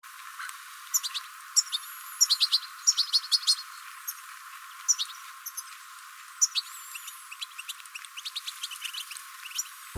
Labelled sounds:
European Goldfinch (Carduelis carduelis)
- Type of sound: call, flight call
- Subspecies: volgensis
- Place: Cheboksary, gorod Cheboksary, Chuvash Republic, Russian Federation
- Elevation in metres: 140
- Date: 2014-09-07 09:00